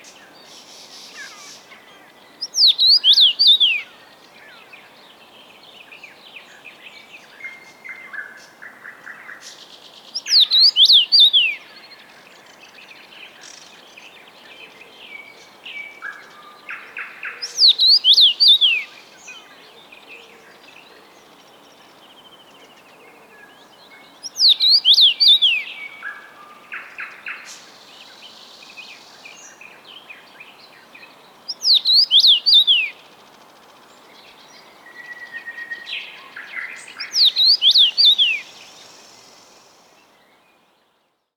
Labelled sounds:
Common Rosefinch (Carpodacus erythrinus)
- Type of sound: song